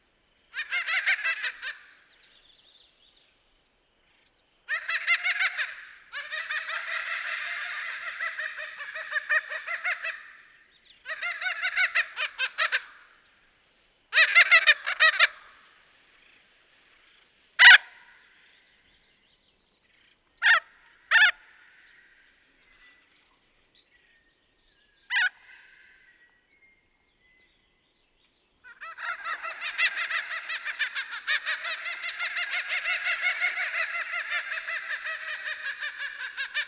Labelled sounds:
Maroon-fronted Parrot (Rhynchopsitta terrisi)
- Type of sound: call